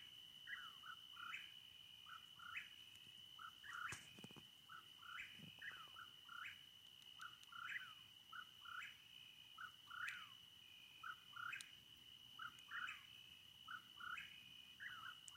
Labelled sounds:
Mexican Whip-poor-will (Antrostomus arizonae)